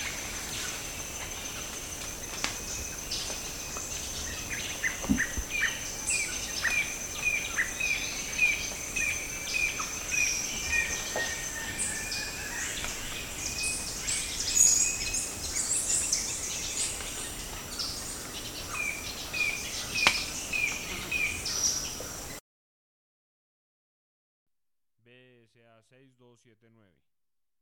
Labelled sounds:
Yellow-throated Antwren (Myrmotherula ambigua)